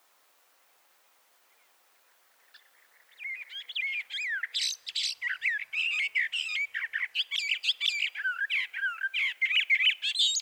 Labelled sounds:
Bendire's Thrasher (Toxostoma bendirei)
- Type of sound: song